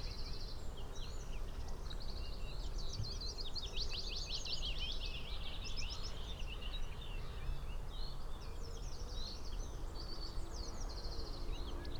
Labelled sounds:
Eurasian Blackcap (Sylvia atricapilla)
- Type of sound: song